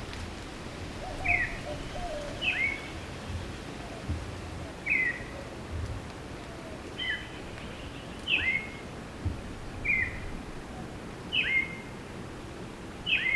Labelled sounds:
Red-legged Thrush (Turdus plumbeus)
- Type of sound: song